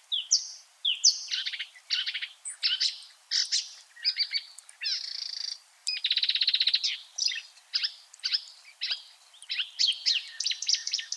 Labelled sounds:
Marsh Warbler (Acrocephalus palustris)
- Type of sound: song